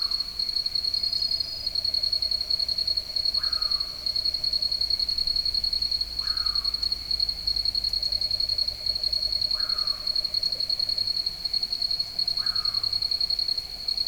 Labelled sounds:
Ocellated Poorwill (Nyctiphrynus ocellatus)
- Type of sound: song